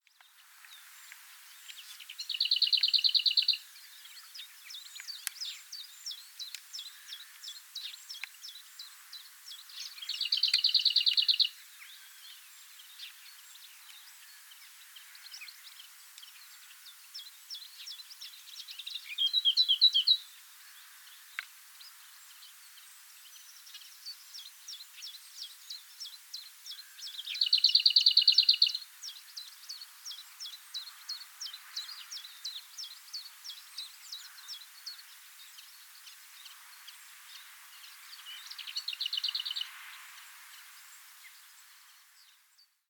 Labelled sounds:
Lesser Whitethroat (Curruca curruca)
- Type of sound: song
- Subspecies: curruca
- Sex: male
- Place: Gurranabraher, Cork City, County Cork, Ireland
- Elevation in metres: 70
- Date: 2020-06-01 11:14
- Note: Two different song strophe types from a presumed male Lesser Whitethroat in an area of potential breeding habitat. This bird was within 5km of the above location, the precise location is withheld, at least for now, in case the bird is part of a breeding pair. Another recording of this bird can be found at XC564759. Interestingly, as well as the more typical 'rattle' strophes, this bird also habitually threw in another song strophe type reminiscent of a Coal Tit, perhaps, and which could be dismissed as 'just a tit' if heard out of context from an unseen bird. Whether this is innate, and part of the normal 'vocabulary' of the species, or actual mimicry of a Coal Tit, I don't know. Lesser Whitethroat is a scarce passage migrant in Ireland, mainly being found on headlands and islands, and is commoner in autumn than spring, though always a good find anywhere. Sporadic breeding records have been proven, and the incidence of singing birds in spring seems to be increasing, but, of course, the twin combination of low observer density and reduced effort away from the hotspots could lead to under-recording of the true picture. In this case, I may not have walked by the area in which the bird is holding territory were it not for travel restrictions due to COVID-19, and certainly wouldn't have found it had it not sang. It effectively didn't show at all when found on 30th May, bar for one flight view. Notch filter applied below 250Hz, fade in and out applied also